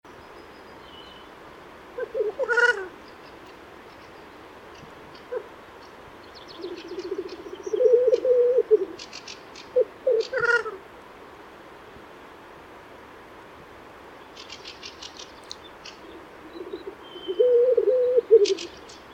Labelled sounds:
Black Grouse (Lyrurus tetrix)
- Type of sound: song
- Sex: male
- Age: adult
- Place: Lierne, Trøndelag, Norway
- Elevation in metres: 380
- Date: 2020-06-09 11:15